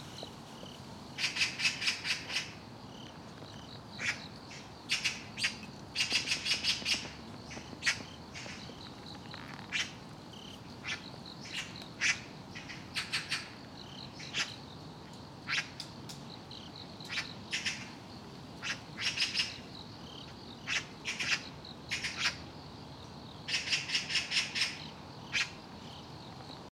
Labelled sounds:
Oriental Magpie (Pica serica)